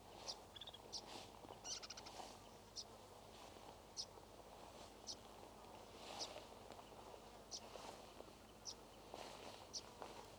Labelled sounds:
Snow Bunting (Plectrophenax nivalis)